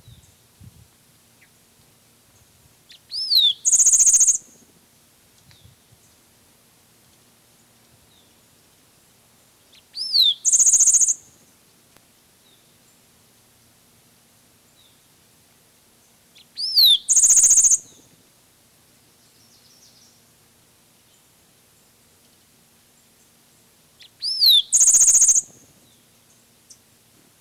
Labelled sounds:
Collared Towhee (Pipilo ocai)
- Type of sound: song